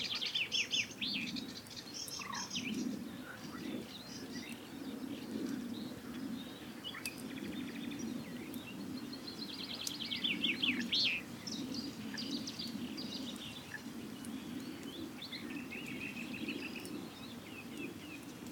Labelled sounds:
Sedge Warbler (Acrocephalus schoenobaenus)
- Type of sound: song